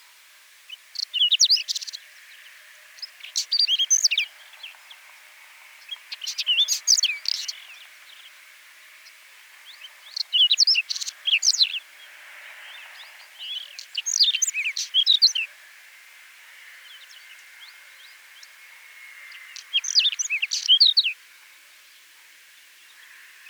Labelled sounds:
Whinchat (Saxicola rubetra)
- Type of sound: song